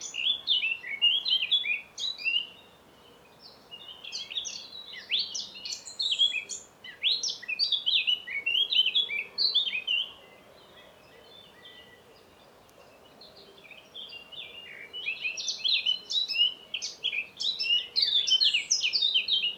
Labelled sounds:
Eurasian Blackcap (Sylvia atricapilla)